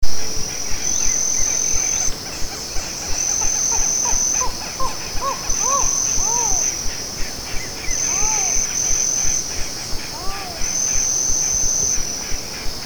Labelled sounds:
Collared Forest Falcon (Micrastur semitorquatus)
- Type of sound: song
- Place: Tres Marías, Formosa, Argentina
- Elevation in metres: 60
- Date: 2012-11-23 08:30
- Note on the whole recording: Chased by Jays